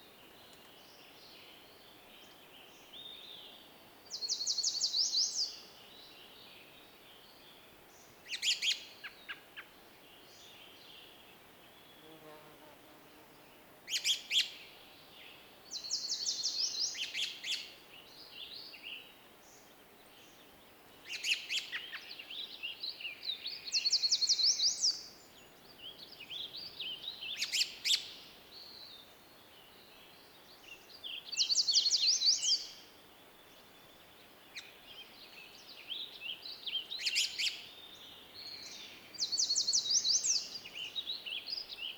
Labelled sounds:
American Yellow Warbler (Setophaga aestiva)
- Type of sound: song